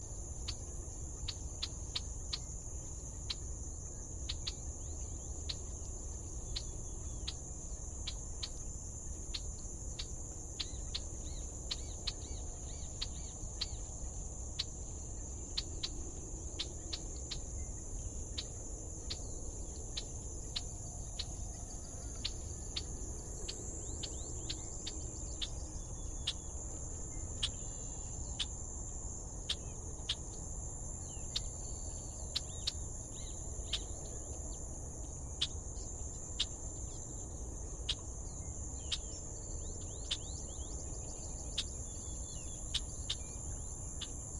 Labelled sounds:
Red-winged Blackbird (Agelaius phoeniceus)
- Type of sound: call
- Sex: male
- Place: Cosoleacaque, Veracruz, Mexico
- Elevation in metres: 10
- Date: 2016-08-18 08:00